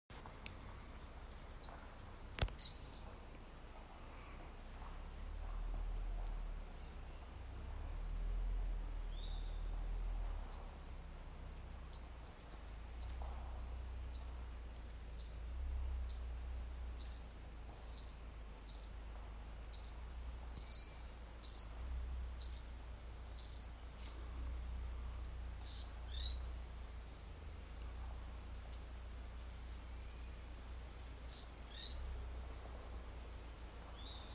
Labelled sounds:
Black-capped Pygmy Tyrant (Myiornis atricapillus)
- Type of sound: song
- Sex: male
- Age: adult
- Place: Plantation Road, Panama Province, Panama
- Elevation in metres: 150
- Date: 2021-03-20 10:56